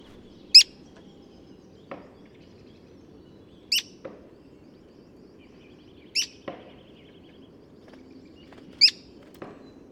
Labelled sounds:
Great Spotted Woodpecker (Dendrocopos major)
- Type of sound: call
- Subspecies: poelzami
- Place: Hirkan, Azerbaijan
- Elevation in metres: 500
- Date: 2012-03-20 08:00